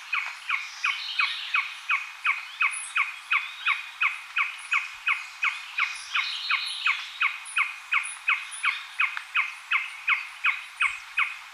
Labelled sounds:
Rufous-vented Tapaculo (Scytalopus femoralis)